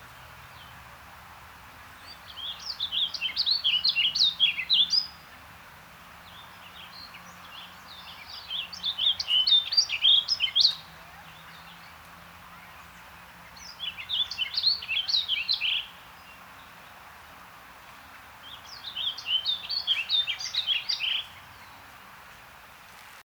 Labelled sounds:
Warbling Vireo (Vireo gilvus)
- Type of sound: song